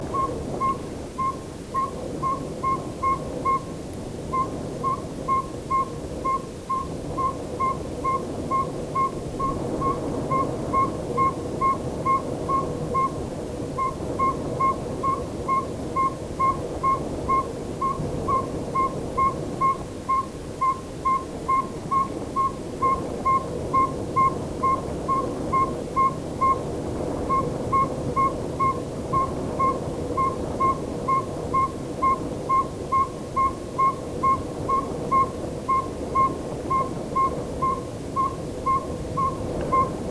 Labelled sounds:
Northern Saw-whet Owl (Aegolius acadicus)
- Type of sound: call
- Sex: male
- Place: Glendora Ridge Road mile 10.4, San Gabriel Mountains, Los Angeles County, California, United States
- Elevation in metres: 1300
- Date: 2016-02-21 19:20
- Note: Recorded on a north-facing slope with abundant canyon live oak, bigcone Douglas-fir, California bay, and chaparral. Sex determined by the type of vocalizations (male advertising calls). Conditions were somewhat windy. Equipment: Sony PCM-M10 recorder, Sennheiser ME62 microphone, and a Telinga 22 inch dish. Modifications to the file: cropped. Full moon, temperature about 11 C